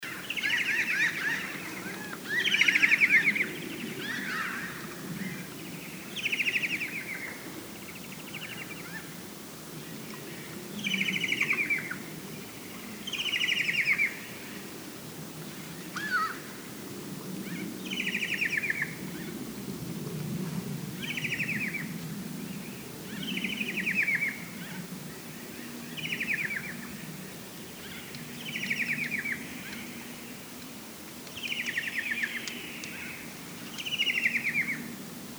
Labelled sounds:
Pinyon Jay (Gymnorhinus cyanocephalus)
- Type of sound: call
- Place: Mono Mills, Inyo National Forest, Mono County, California, United States
- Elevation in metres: 2300
- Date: 2015-01-29 13:30
- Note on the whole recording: flock of about 300 feeding in Jefferey Pine forest. Birds often feeding on the ground. I often hear these trills in local flocks in fall/winter, though have not heard them represented in online libraries. Individual jays giving these twitter calls often create more to respond in twitters. No editing done here except slight amplification